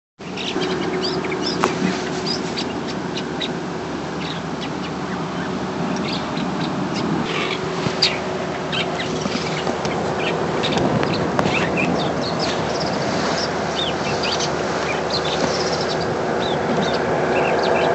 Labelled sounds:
Isabelline Shrike (Lanius isabellinus)
- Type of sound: song
- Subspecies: isabellinus
- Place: Al Gharbia, Abu Dhabi, United Arab Emirates
- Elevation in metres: 10
- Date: 2014-12-24 09:30
- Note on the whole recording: Daurian shrike - Male was sining in the tree